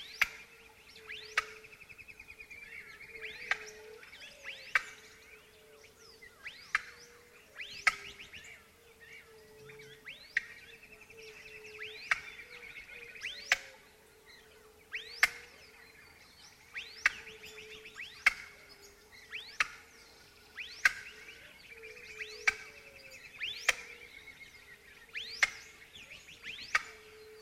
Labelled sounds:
Rufous-bellied Chachalaca (Ortalis wagleri)
- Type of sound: call